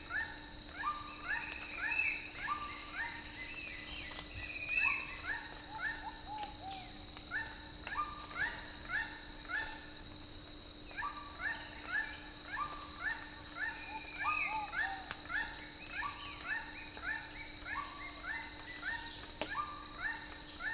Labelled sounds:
White-throated Toucan (Ramphastos tucanus)
- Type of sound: song